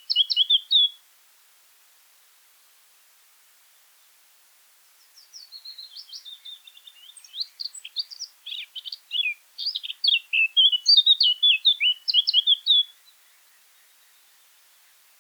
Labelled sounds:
Eurasian Blackcap (Sylvia atricapilla)
- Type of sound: song